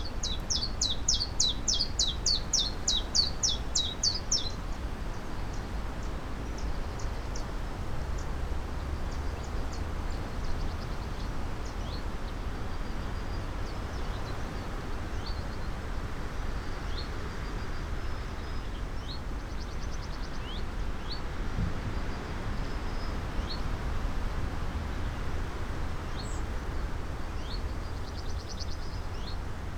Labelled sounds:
Common Chiffchaff (Phylloscopus collybita)